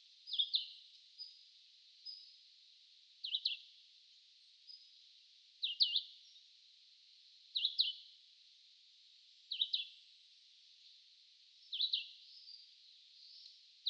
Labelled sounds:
Chivi Vireo (Vireo chivi)
- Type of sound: song